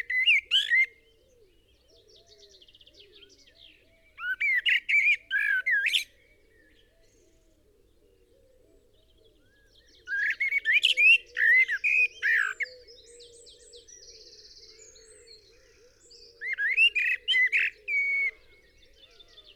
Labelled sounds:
Common Blackbird (Turdus merula)
- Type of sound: song